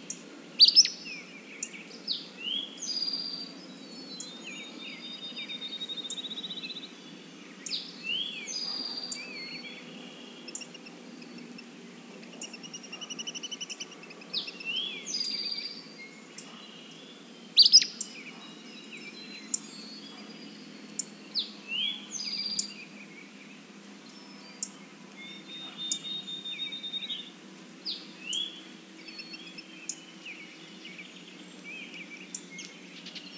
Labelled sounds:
Acadian Flycatcher (Empidonax virescens)
- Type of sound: song